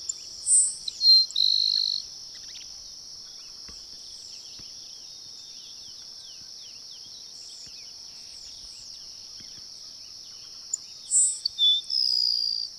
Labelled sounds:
Grassland Sparrow (Ammodramus humeralis)
- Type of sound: song